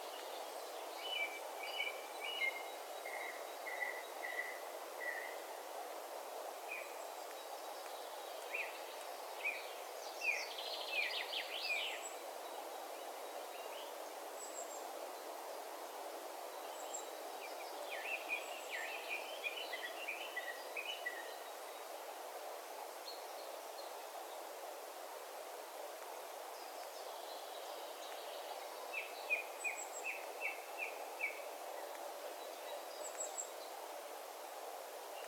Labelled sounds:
Song Thrush (Turdus philomelos)
- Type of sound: song